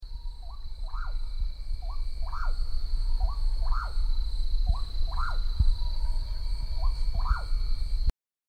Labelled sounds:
Pauraque (Nyctidromus albicollis)
- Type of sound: song
- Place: Belo Oriente, Belo Oriente, Minas Gerais, Brazil
- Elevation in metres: 260
- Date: 2015-07-27 23:00
- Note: Canto onomatopeico "bacurau"